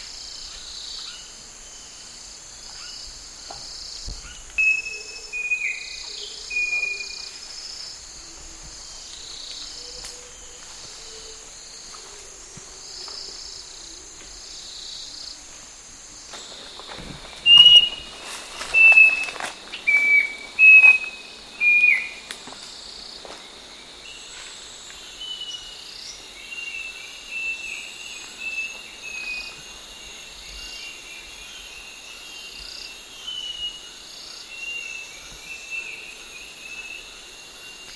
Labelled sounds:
Striated Wren-Babbler (Ptilocichla mindanensis)
- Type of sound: song
- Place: PICOP, Bislig, Mindanao, Philippines
- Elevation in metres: 160
- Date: 2015-01-24 09:30